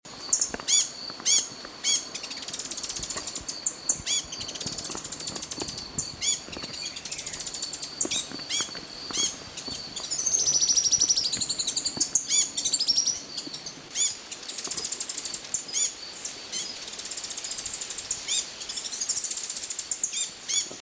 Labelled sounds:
Rufous-headed Tanager (Hemithraupis ruficapilla)
- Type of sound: song
- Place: Juiz de Fora, Minas Gerais, Brazil
- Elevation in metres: 700
- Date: 2013-12-27 09:30